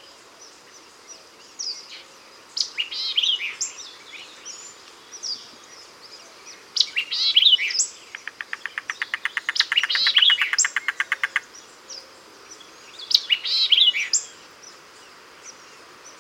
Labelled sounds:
Yellow-billed Cuckoo (Coccyzus americanus)